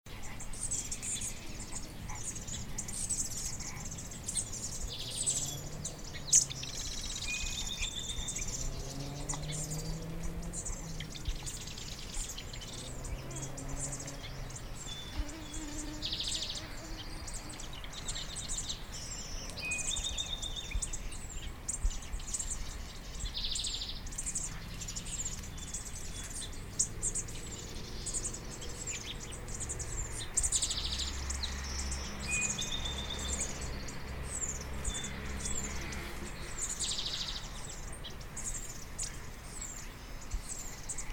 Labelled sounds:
American Bushtit (Psaltriparus minimus)
- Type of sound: call
- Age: adult, nestling
- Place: Swan Lake, Victoria, Vancouver Island, BC, Canada
- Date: 2012-07-07 20:06
- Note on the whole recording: mostly fledgling calls, plus a few adults. Recorded on a Marantz PMD661 recorder using a Sennheiser ME66 microphone